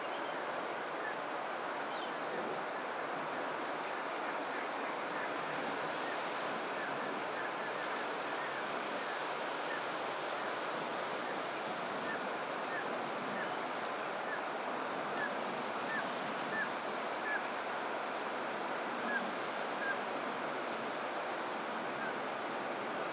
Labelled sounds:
Common Scoter (Melanitta nigra)
- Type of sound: call, flight call, nocturnal flight call
- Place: Knott End-on-Sea, Fylde, Lancashire, England, United Kingdom
- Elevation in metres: 0
- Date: 2018-10-06 20:56